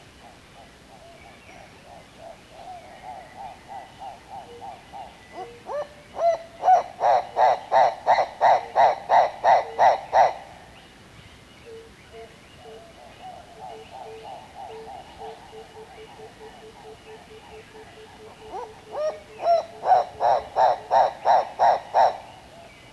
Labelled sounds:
Livingstone's Turaco (Tauraco livingstonii)